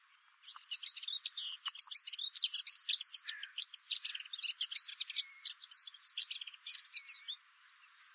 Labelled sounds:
Eastern Subalpine Warbler (Curruca cantillans)
- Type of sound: song
- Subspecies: albistriata
- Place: Den Helder, Den Helder, Noord-Holland, Netherlands
- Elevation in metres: 0
- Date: 2013-05-18 10:55